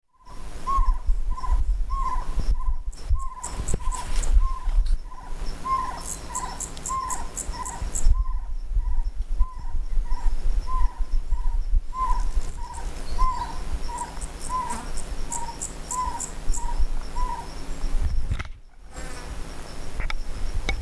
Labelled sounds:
African Barred Owlet (Glaucidium capense)
- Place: Itulu Hills West, Tanzania
- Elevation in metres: 1130
- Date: 2011-01-30 14:00